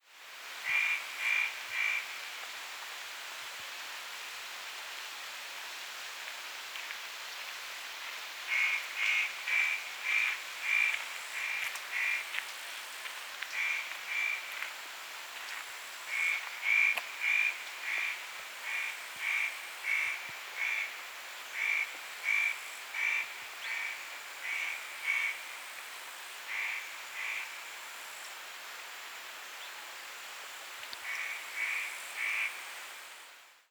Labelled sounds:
Spotted Nutcracker (Nucifraga caryocatactes)
- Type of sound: call
- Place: Gmina Lutowiska (near Beniowa), Bieszczady County, Podkarpackie Voivodeship, Poland
- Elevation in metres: 750
- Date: 2022-08-28 17:11